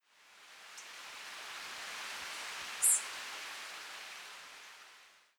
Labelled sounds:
Silver-throated Tanager (Tangara icterocephala)
- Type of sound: call
- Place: Monteverde, Provincia de Puntarenas, Costa Rica
- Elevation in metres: 1500
- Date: 2017-11-17 15:00